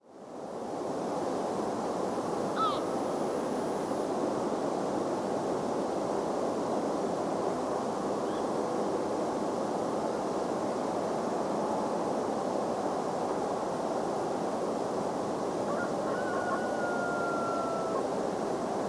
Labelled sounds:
Eurasian Bittern (Botaurus stellaris)
- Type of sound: nocturnal flight call
- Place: Tarnos, Landes, Nouvelle-Aquitaine, France
- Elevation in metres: 40
- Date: 2022-07-16 4:45